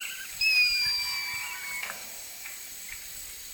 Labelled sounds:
Savanna Hawk (Buteogallus meridionalis)
- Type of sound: call
- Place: Cláudio, Minas Gerais, Brazil
- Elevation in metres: 850
- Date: 2013-04-27 15:32